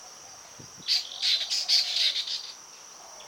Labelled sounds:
Pin-striped Tit-Babbler (Mixornis gularis)
- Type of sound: call
- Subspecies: connectens
- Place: Tambon Ploi Waen, Amphoe Tha Mai, Chang Wat Chanthaburi, Thailand
- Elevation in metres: 100
- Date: 2019-08-21 08:00